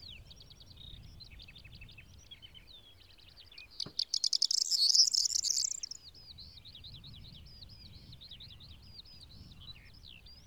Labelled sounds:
Corn Bunting (Emberiza calandra)
- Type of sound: song